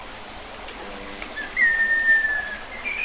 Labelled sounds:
Cinnamon Attila (Attila cinnamomeus)
- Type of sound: call
- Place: Rio Grande area, Bolivar 100 -, Venezuela
- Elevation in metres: 400
- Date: 2002-07-23 06:30